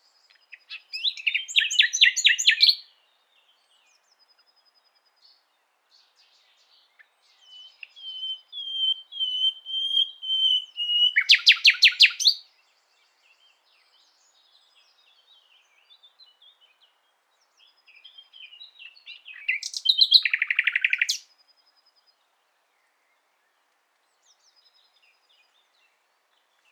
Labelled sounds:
Common Nightingale (Luscinia megarhynchos)
- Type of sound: song